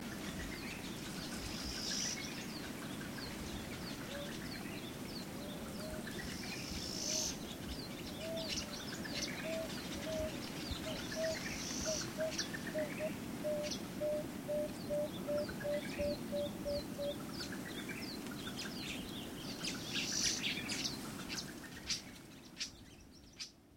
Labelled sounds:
Yellow-mantled Widowbird (Euplectes macroura)
- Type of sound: song
- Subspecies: macroura
- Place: Assinie, près foret de N'ganda N'ganda, Sud-Comoé, Ivory Coast
- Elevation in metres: 10
- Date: 2018-07-08 10:00
- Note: Singing from a bush in a swampy area. A locally common species: map could be updated